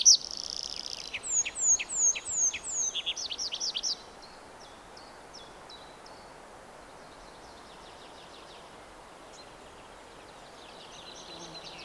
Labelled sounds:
Tree Pipit (Anthus trivialis)
- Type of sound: song